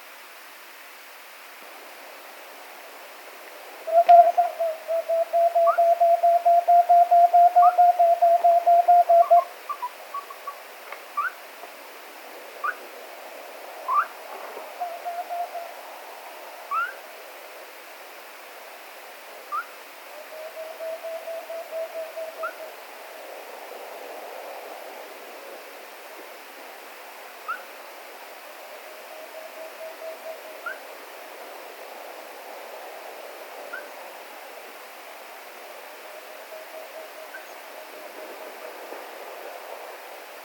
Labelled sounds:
Boreal Owl (Aegolius funereus)